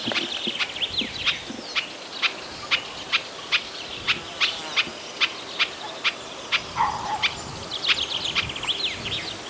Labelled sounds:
Garden Warbler (Sylvia borin)
- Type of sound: call
- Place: Tierra de Barros (near Hornachos), Badajoz, Extremadura, Spain
- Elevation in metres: 700
- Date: 2020-05-23 08:30